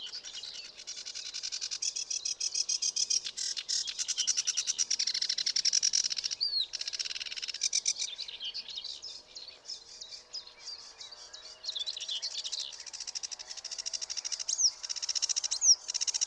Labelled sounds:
Sedge Warbler (Acrocephalus schoenobaenus)
- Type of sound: song
- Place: Observatoire de la Réserve Naturelle de l'Estuaire de la Seine (near Gonfreville-l'Orcher), Seine-Maritime, Normandie, France
- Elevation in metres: 10
- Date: 2022-04-26 10:00